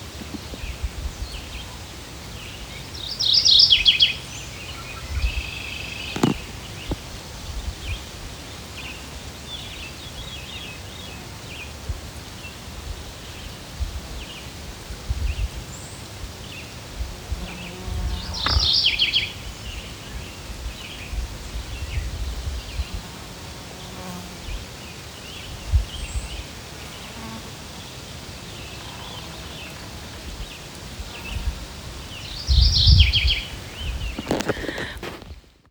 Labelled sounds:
Mourning Warbler (Geothlypis philadelphia)
- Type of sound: song